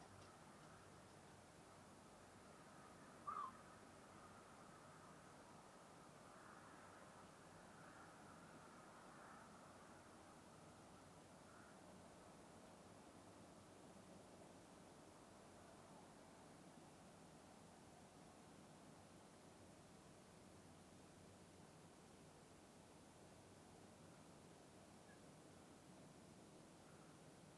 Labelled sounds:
Eurasian Bittern (Botaurus stellaris)
- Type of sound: flight call